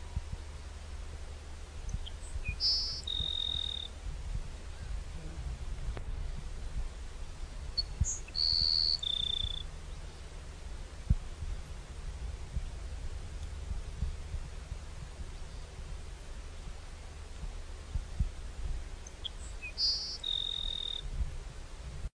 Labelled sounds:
Grassland Sparrow (Ammodramus humeralis)
- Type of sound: song